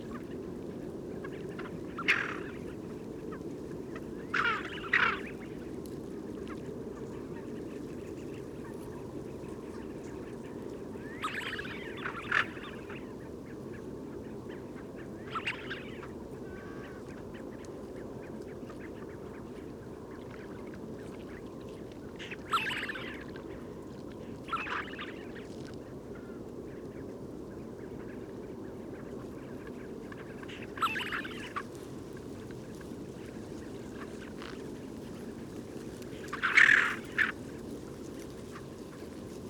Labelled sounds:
Tufted Duck (Aythya fuligula)
- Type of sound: call
- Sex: female, male
- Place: Rødbyhavn, Denmark
- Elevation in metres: 0
- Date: 2009-04-03 20:40
- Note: Small flock on water, males and females